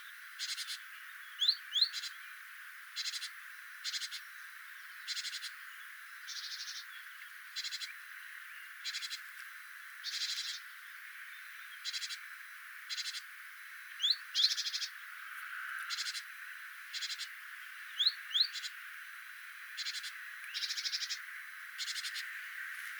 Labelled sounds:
Great Tit (Parus major)
- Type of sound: alarm call